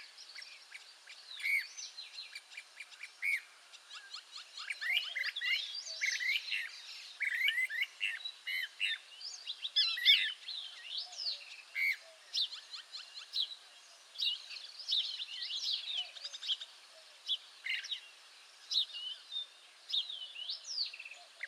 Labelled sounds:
Brown-crested Flycatcher (Myiarchus tyrannulus)